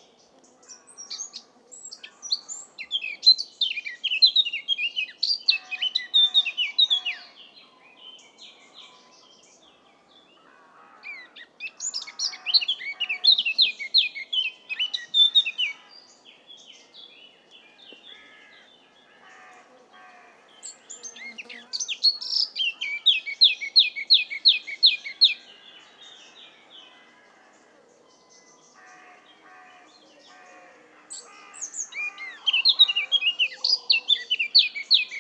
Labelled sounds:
Eurasian Blackcap (Sylvia atricapilla)
- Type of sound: song